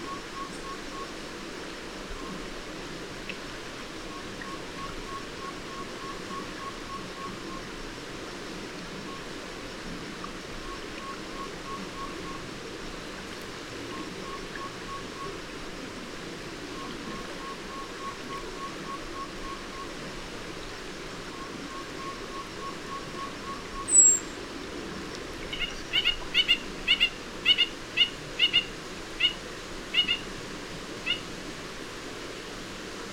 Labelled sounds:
White-spotted Flufftail (Sarothrura pulchra)